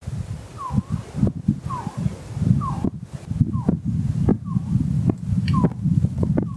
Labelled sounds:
Resplendent Quetzal (Pharomachrus mocinno)
- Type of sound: song
- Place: Mogotón 1800 m, Nueva Segovia, Nicaragua
- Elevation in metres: 1900
- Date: 2021-05-09 10:30
- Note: Broadleaf cloud forest